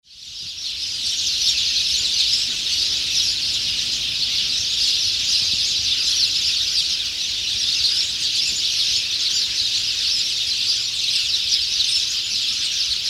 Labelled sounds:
Spanish Sparrow (Passer hispaniolensis)
- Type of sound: dawn chorus
- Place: Hotel Rural Gran Maestre, 9.2 km W Cabeza del Buey, Extremadura, Spain
- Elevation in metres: 530
- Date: 2014-04-03 07:00
- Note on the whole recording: Ca. 300 birds in large Eucalyptus countersinging with ca. 200 House Sparrows on house and in adjacent smaller trees